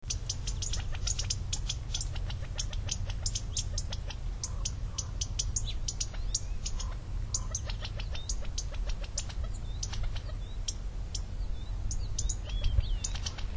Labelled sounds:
California Quail (Callipepla californica)
- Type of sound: call
- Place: Rocky Point Bird Observatory, Vancouver Island, BC, Canada
- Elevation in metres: 5
- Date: 2010-07-26 08:52